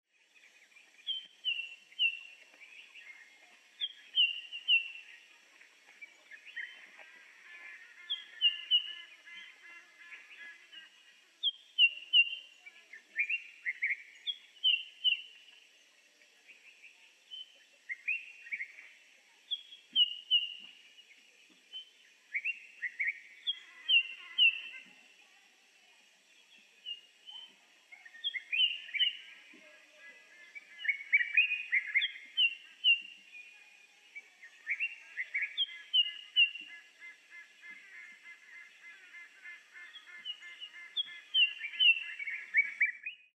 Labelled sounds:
Waller's Starling (Onychognathus walleri)
- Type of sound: call
- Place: Amani Mountain Reserve, Tanga, Tanzania
- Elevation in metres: 1000
- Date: 2011-11-05 18:05
- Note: Habitat: secondary tropical forest